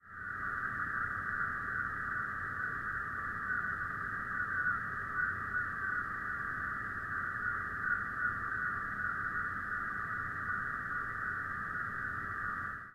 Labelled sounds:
Common Scoter (Melanitta nigra)
- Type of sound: nocturnal flight call
- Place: Kisa Kulla (near Kisa), Kinda Municipality, Östergötlands län, Sweden
- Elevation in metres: 130
- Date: 2020-04-05 02:30